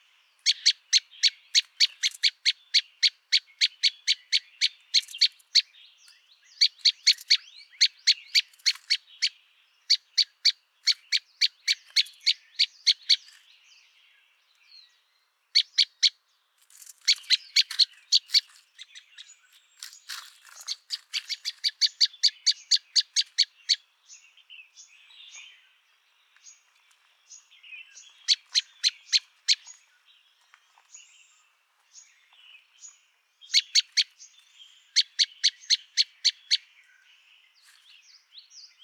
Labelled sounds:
Common Tailorbird (Orthotomus sutorius)
- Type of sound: call
- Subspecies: longicauda
- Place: Pak Sha O, Sai Kung District, New Territories, Hong Kong, China
- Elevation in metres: 70
- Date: 2021-01-17 07:30
- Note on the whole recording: Two birds interacting (males?) in village-edge shrubland. 8dB NR, 24dB HP 1kHz